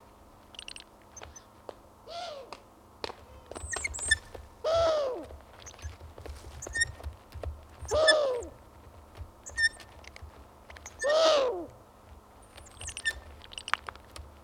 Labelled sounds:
Long-eared Owl (Asio otus)
- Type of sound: call
- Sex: female, male
- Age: nestling
- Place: Wark Forest, Northumberland, United Kingdom
- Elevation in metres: 260
- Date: 1994-05-26 22:30
- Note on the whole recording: feeding visit: female gives nest calls, young beg, male flies in with wing claps, food pass on nest, male leaves (background generator for IR camera)